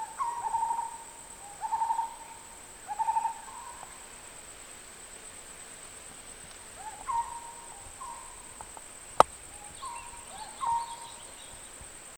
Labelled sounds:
Lineated Barbet (Psilopogon lineatus)